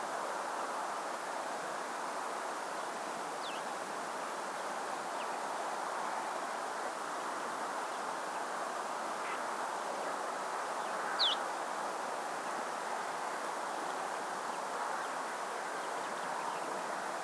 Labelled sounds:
Lapland Longspur (Calcarius lapponicus)
- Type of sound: flight call
- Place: Kortrijk, West-Vlaanderen, Vlaams Gewest, Belgium
- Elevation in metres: 50
- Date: 2016-03-11 9:42